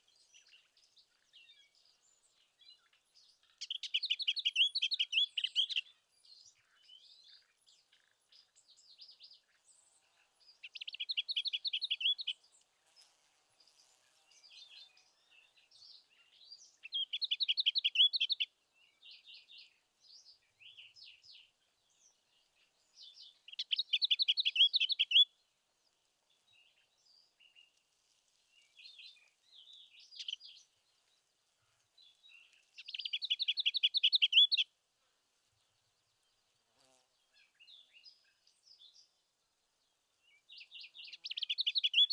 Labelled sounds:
Lesser Whitethroat (Curruca curruca)
- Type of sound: song